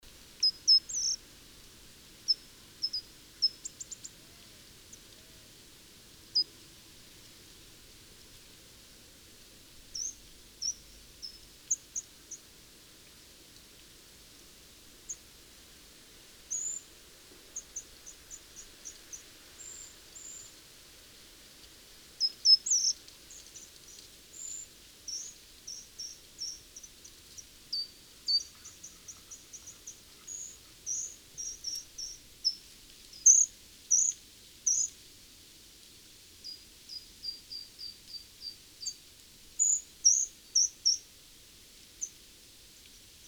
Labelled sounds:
Short-toed Treecreeper (Certhia brachydactyla)
- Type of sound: alarm call, call, flight call
- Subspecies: brachydactyla
- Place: Warszawa (near Warsaw), Warszawa, Masovian Voivodeship, Poland
- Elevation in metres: 80
- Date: 2013-02-26 15:00